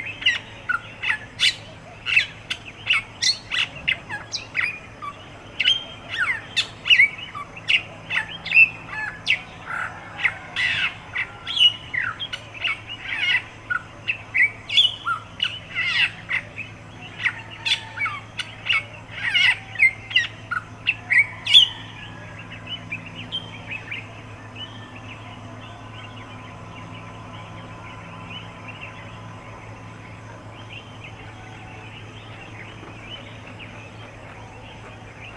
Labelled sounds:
Greater Blue-eared Starling (Lamprotornis chalybaeus)
- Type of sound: song